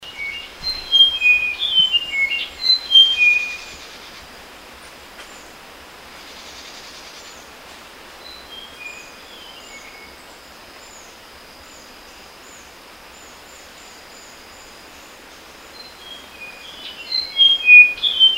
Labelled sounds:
Brown-throated Wattle-eye (Platysteira cyanea)
- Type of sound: song
- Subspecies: cyanea
- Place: Cameroon Mount Cameroon, Cameroon
- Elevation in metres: 1200
- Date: 2012-03-27